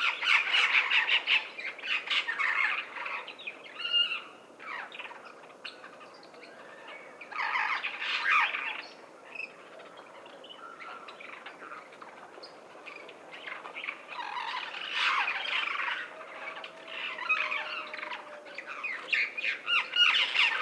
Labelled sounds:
White-fronted Amazon (Amazona albifrons)